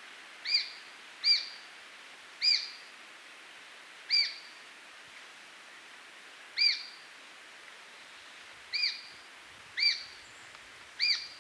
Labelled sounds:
Silvery-flanked Antwren (Myrmotherula luctuosa)
- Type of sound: call